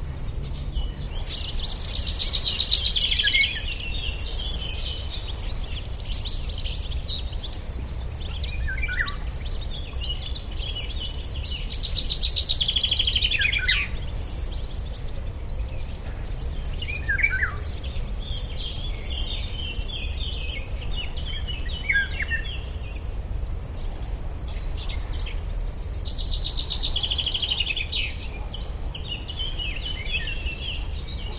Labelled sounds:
Common Chaffinch (Fringilla coelebs)